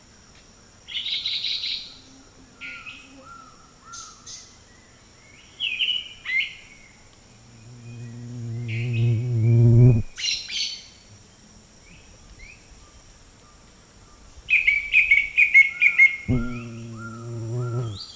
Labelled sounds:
Lawrence's Thrush (Turdus lawrencii)